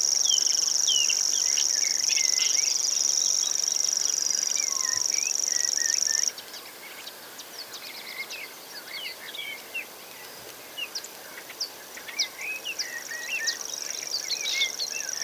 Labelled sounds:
Common Grasshopper Warbler (Locustella naevia)
- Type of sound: song